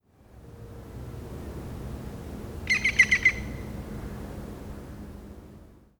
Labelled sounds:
European Green Woodpecker (Picus viridis)
- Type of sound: flight call
- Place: Gmina Limanowa (near Limanowa), limanowski, małopolskie, Poland
- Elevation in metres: 500
- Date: 2019-08-09 07:09